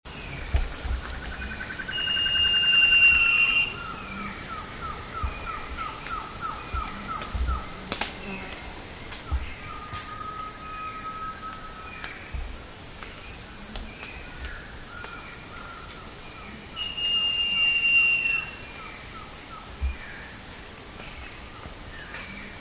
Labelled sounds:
Great Jacamar (Jacamerops aureus)
- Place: PNN Chiribiquete, cunaré- Amú, Colombia
- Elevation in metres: 350
- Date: 2001-01-02